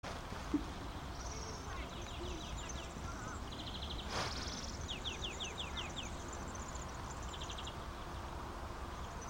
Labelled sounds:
European Greenfinch (Chloris chloris)
- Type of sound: song
- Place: Benevento, Provincia di Benevento, Campania, Italy
- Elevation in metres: 120
- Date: 2016-03-21 07:00
- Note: Registration made at the start point of a bicycle pathe, among houses and gardens. Thanks in advance for your help